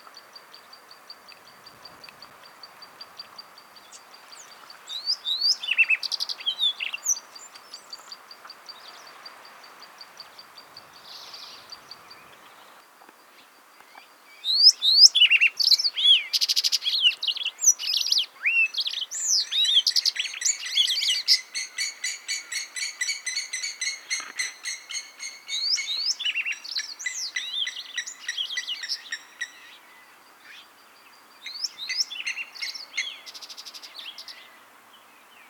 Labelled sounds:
White-throated Canary (Crithagra albogularis)
- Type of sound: song